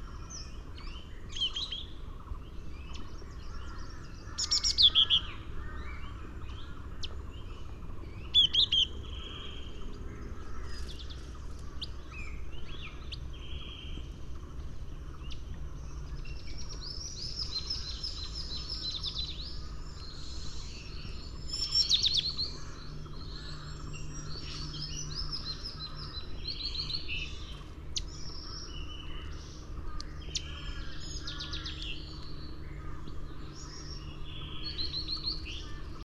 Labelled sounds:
Yellow-cheeked Tit (Machlolophus spilonotus)
- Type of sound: song?